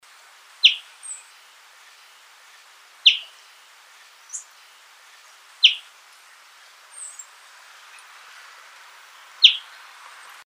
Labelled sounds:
Guianan Tyrannulet (Zimmerius acer)
- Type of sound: call
- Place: Serra de Baturite, Ceará, Brazil
- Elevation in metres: 800
- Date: 2011-07-19